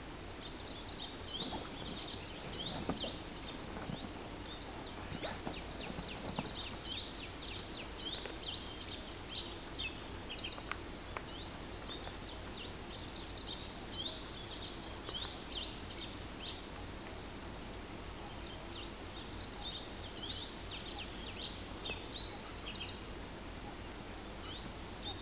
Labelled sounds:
Olive-backed Pipit (Anthus hodgsoni)
- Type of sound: song